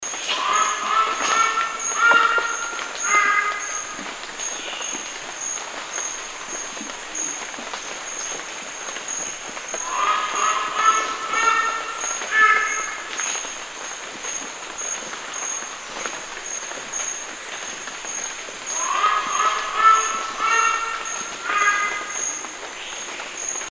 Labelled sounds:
Black-billed Brushturkey (Talegalla fuscirostris)
- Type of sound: call
- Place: Kwatu Lodge (clearing location), Ketu River (Elevala River tributary), Western Province, Papua New Guinea
- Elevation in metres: 40
- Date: 2015-07-25 07:37